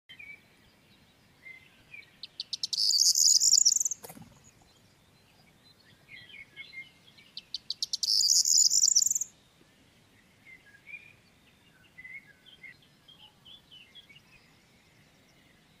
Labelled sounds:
Corn Bunting (Emberiza calandra)
- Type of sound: song
- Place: Dahme-Spreewald (near Heidesee), Brandenburg, Germany
- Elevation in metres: 40
- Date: 2016-05-19 04:50